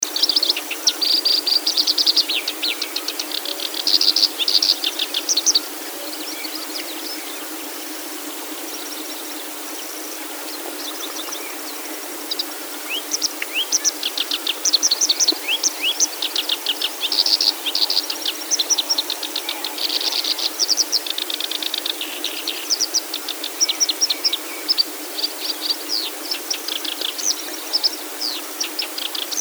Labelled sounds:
Black-browed Reed Warbler (Acrocephalus bistrigiceps)
- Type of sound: song
- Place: Honghe National Nature Reserve, Heilongjiang, China
- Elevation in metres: 50
- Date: 2012-07-01 08:00